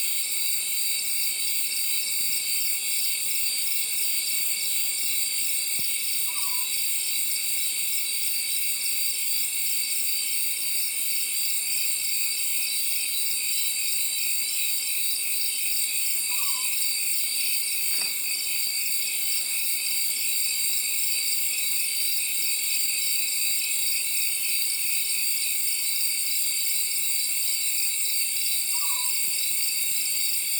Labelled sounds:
African Scops Owl (Otus senegalensis)
- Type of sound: call